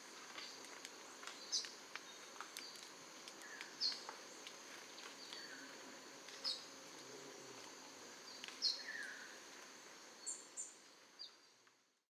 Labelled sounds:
Red-collared Myzomela (Myzomela rosenbergii)
- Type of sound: song